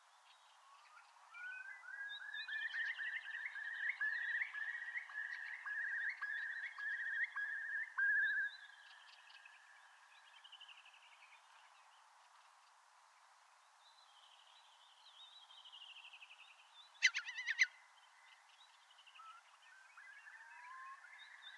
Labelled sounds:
Eurasian Curlew (Numenius arquata)
- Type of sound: call, song
- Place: Hamre stadion, Vannøya, Karlsøy, Troms, Norway
- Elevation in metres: 40
- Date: 2015-06-14 04:30
- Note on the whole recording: Zoom H6 Telinga stereo PIP